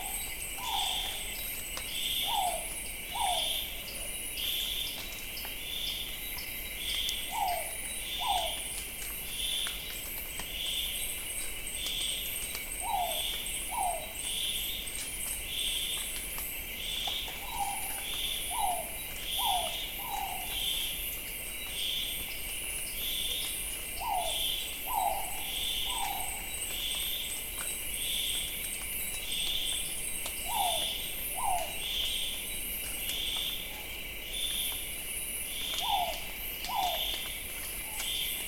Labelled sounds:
Papuan Boobook (Ninox theomacha)
- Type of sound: song